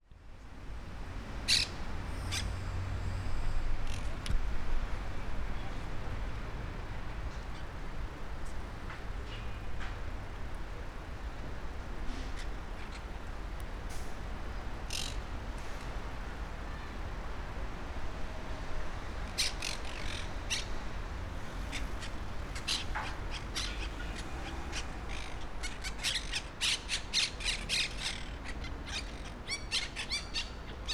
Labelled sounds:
Monk Parakeet (Myiopsitta monachus)
- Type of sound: call, song
- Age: adult
- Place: Paseo del Parque, Málaga, Andalucía, Spain
- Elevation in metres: 10
- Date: 2021-10-11 14:30